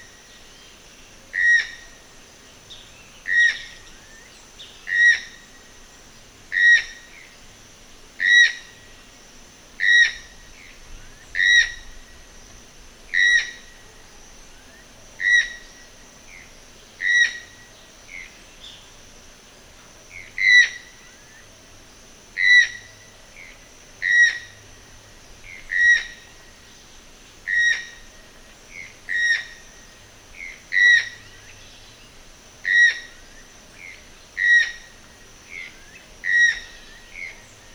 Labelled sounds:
Channel-billed Toucan (Ramphastos vitellinus)
- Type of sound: song